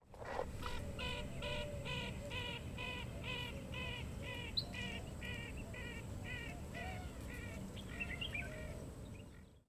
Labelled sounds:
Ferruginous Duck (Aythya nyroca)
- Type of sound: flight call
- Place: Lulu Island, Abu Dhabi, United Arab Emirates
- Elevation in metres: 0
- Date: 2020-10-31 08:00
- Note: Growling flight call given as and after five birds, quite close on water of reed-fringed lake took off; from recording it sounds as if only one bird of the group is calling